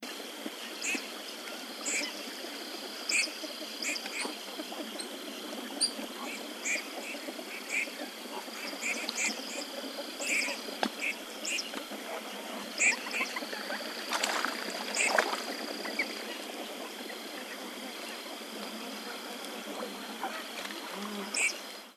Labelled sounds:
Red-crested Pochard (Netta rufina)
- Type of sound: call
- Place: La Puebla del Río, Sevilla, Spain
- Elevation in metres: 10
- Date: 2016-02-04 22:30
- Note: Recorded at night in a big but shallow lake with plenty of shore vegetation